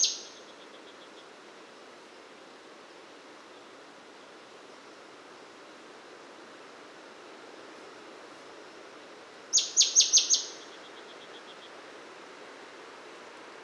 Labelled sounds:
Rufous Scrubbird (Atrichornis rufescens)
- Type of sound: Song